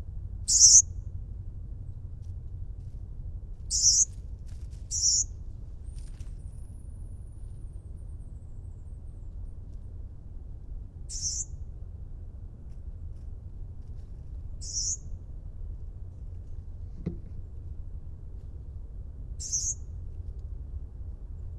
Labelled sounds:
Golden-browed Warbler (Basileuterus belli)
- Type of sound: call